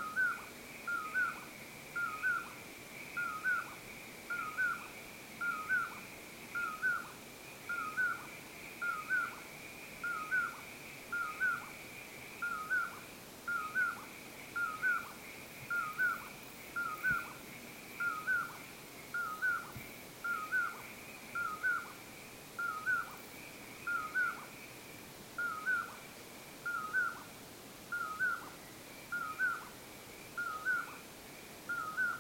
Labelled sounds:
Common Poorwill (Phalaenoptilus nuttallii)
- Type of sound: song